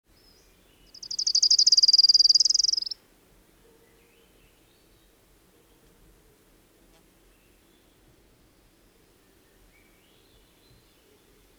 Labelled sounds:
Orange-crowned Warbler (Leiothlypis celata)
- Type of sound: song
- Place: Quarry Road, Port Coquitlam, British Columbia, Canada
- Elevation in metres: 20
- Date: 1982-07-12 08:00